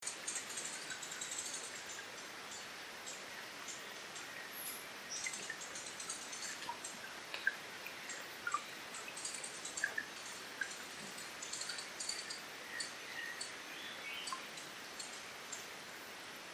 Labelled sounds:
Long-tailed Woodnymph (Thalurania watertonii)
- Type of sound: flight call
- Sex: male
- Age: adult
- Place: ESEC de Murici, Murici-AL, Alagoas, Brazil
- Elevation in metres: 600
- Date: 2022-01-11 8:32